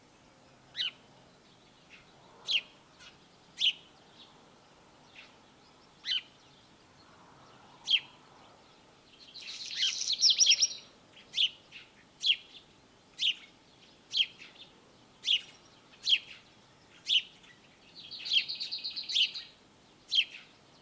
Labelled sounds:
House Sparrow (Passer domesticus)
- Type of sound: call
- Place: Gmina Krzemieniewo (near Bojanice), leszczyński, Wielkopolskie, Poland
- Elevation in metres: 100
- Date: 2022-05-02 05:21